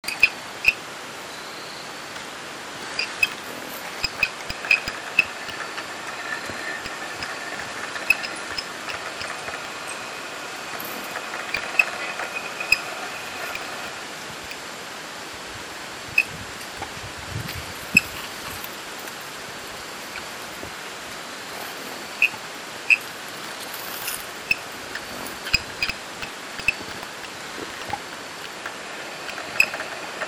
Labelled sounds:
Eared Pygmy Tyrant (Myiornis auricularis)
- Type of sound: song
- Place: PE Intervales, Ribeirao Grande, São Paulo, Brazil
- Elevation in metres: 950
- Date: 2018-09-11 16:57